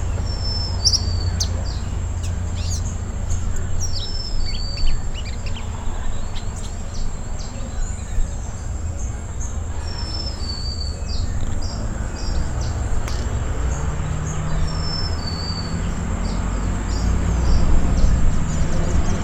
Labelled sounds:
Scaly-breasted Hummingbird (Phaeochroa cuvierii)
- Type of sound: song